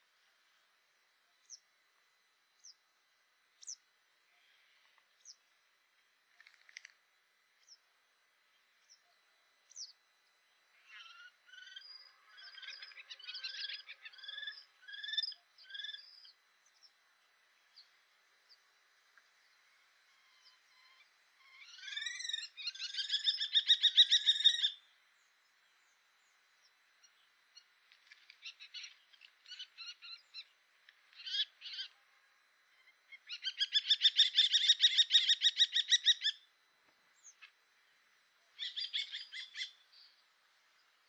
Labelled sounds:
Common Kestrel (Falco tinnunculus)